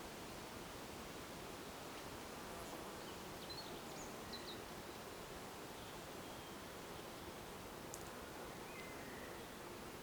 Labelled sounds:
Eurasian Blackcap (Sylvia atricapilla)
- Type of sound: song